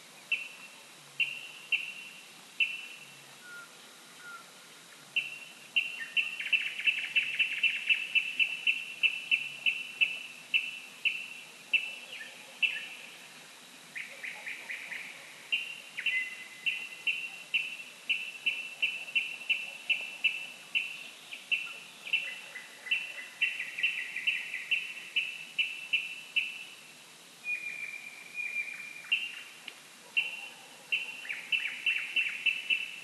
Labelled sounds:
Water Rail (Rallus aquaticus)
- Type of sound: song